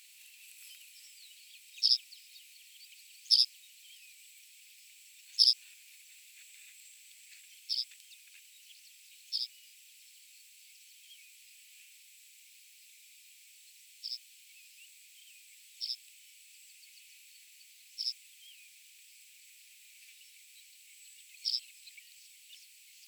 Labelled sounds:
Malindi Pipit (Anthus melindae)
- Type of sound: call
- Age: adult
- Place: Gede (near Arabuko), Malindi, Kilifi County, Kenya
- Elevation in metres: 50
- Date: 2022-04-21 11:30
- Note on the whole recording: many calls of an adult bird on the ground, seen well from close distance, photos available